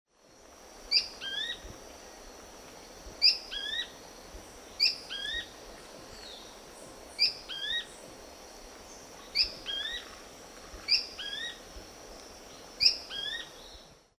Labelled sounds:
Stripe-breasted Spinetail (Synallaxis cinnamomea)
- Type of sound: song
- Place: Caripe-Quebrada Grande, Venezuela
- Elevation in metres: 1000
- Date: 2006-12-21 17:00